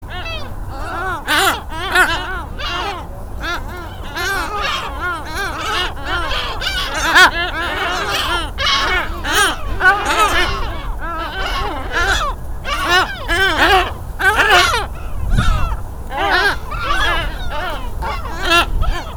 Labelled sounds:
Pallas's Gull (Ichthyaetus ichthyaetus)
- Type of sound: flight call
- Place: Alekseevskiy rayon, Respublika Tatarstan, Russian Federation
- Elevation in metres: 50
- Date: 2016-05-02 11:00